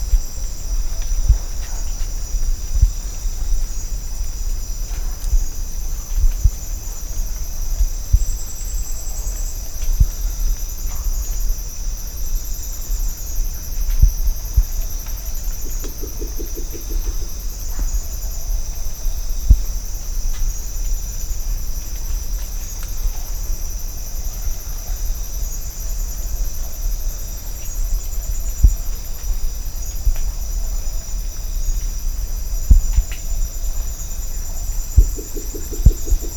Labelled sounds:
Spectacled Owl (Pulsatrix perspicillata)
- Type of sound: song